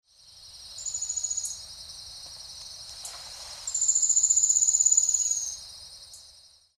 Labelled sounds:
White-wedged Piculet (Picumnus albosquamatus)
- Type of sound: song
- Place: Goiatuba, Goiás, Brazil
- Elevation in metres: 440
- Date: 2015-06-08 10:00